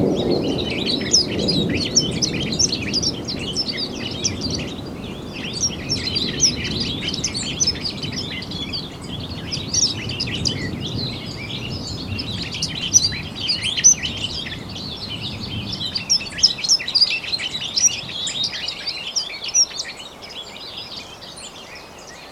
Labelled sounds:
Rustic Bunting (Emberiza rustica)
- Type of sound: song